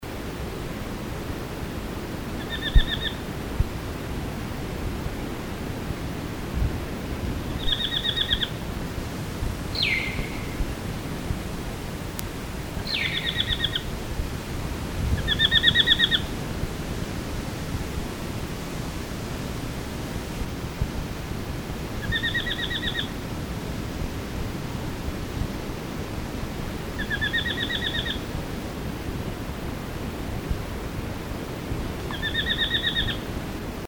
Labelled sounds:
Paramo Tapaculo (Scytalopus opacus)
- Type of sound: call
- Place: Ecuador Tungurahua: 1 km SE Lag. del Tambo, Cordillera de los Llanganates, Ecuador
- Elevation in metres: 3700
- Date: 1992-05-04 6:45